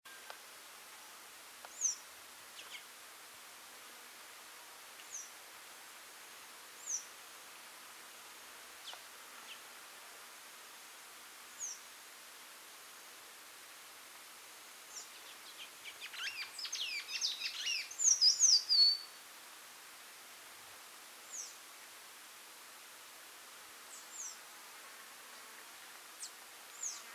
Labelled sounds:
Sayaca Tanager (Thraupis sayaca)
- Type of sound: call, song
- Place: Parque Estadual dos Pireneus, Pirenópolis, Goiás, Brazil
- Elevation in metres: 1300
- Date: 2006-08-26 17:30
- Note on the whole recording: DCB 546-1, natural and after play-back